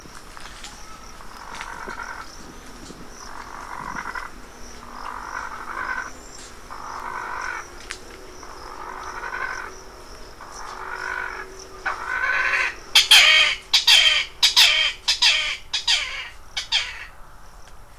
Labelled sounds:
Plain-flanked Rail (Rallus wetmorei)
- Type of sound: grunts
- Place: Morrocoy NP, Falcon 0 -, Venezuela
- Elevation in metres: 100
- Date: 2000-08-07 20:00